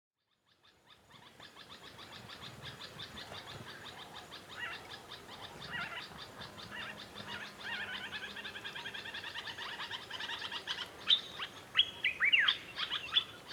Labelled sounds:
Dark-capped Bulbul (Pycnonotus tricolor)
- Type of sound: call
- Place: Makhado Local Municipality (near Louis Trichardt), Vhembe District Municipality, Limpopo, South Africa
- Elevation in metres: 1100
- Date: 2023-09-02 17:00